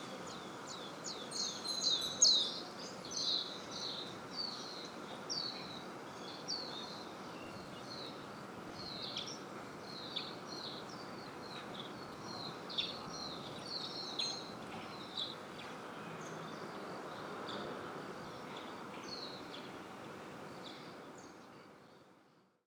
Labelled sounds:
Chestnut-flanked White-eye (Zosterops erythropleurus)